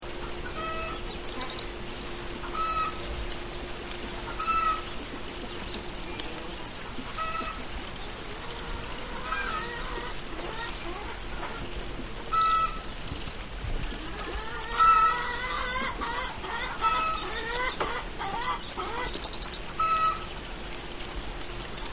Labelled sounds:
Cattle Tyrant (Machetornis rixosa)
- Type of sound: call
- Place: Guus Knijnenburg's Farm, Santa Cruz, Bolivia
- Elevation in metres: 275
- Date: 1994-02-19
- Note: Midday. Sunny and hot